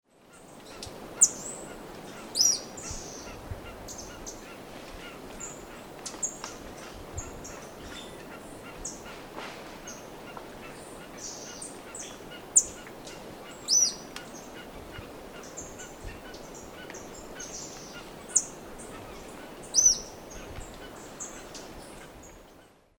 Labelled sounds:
Variegated Bristle Tyrant (Pogonotriccus poecilotis)
- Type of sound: call
- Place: Napo: 'Cabañas San Isidro', 1-2 km SW Cosanga, Ecuador
- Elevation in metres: 2050